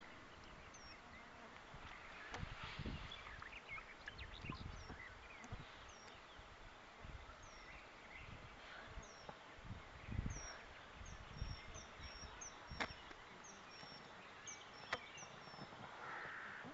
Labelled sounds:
Common Kingfisher (Alcedo atthis)
- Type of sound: call
- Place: Poretskiy rayon, Chuvashia, Russian Federation
- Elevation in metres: 100
- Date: 2013-06-08 15:00